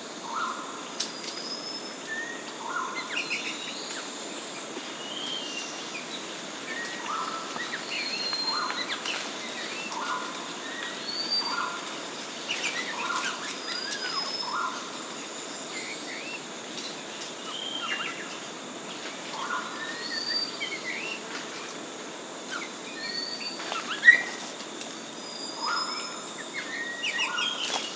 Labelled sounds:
White-cheeked Laughingthrush (Pterorhinus vassali)
- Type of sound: call